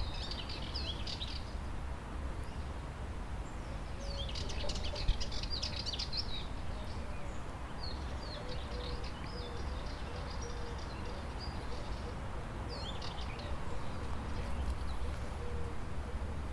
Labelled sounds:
Sardinian Warbler (Curruca melanocephala)